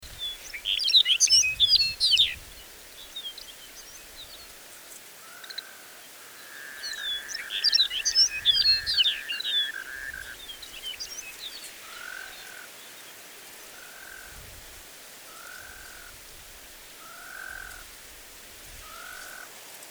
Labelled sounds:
Lapland Longspur (Calcarius lapponicus)
- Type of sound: song
- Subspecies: alascensis
- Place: St. Paul Island, Pribilof's, Alaska, United States
- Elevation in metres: 25
- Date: 2015-05-26 13:40